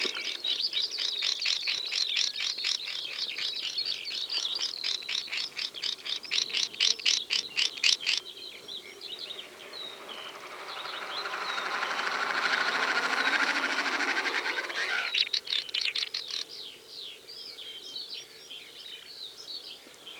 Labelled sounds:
Swinhoe's Snipe (Gallinago megala)
- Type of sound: song
- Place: Kabansky District, Buryatiya Republits, Russian Federation
- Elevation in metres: 460
- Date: 2019-06-22 05:00